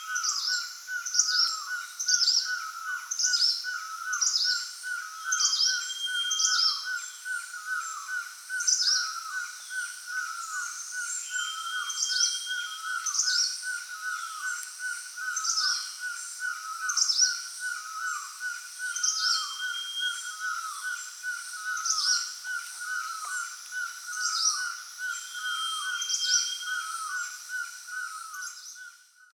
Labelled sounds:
Green Cochoa (Cochoa viridis)